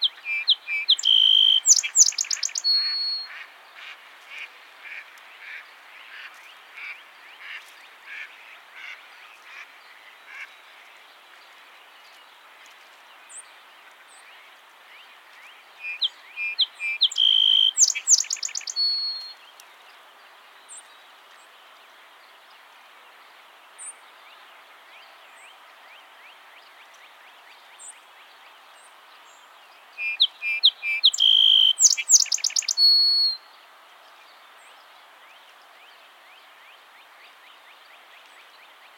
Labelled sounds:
Song Sparrow (Melospiza melodia)
- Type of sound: song